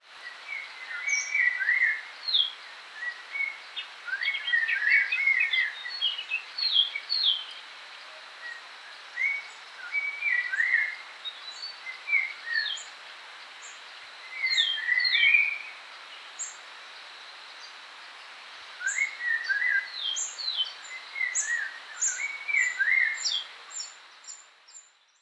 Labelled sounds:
Abbott's Babbler (Malacocincla abbotti)
- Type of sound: song
- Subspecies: altera
- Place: Muang Feuang, Vientiane Province, Laos
- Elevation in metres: 240
- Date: 2022-02-06 08:00
- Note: At least 2 birds singing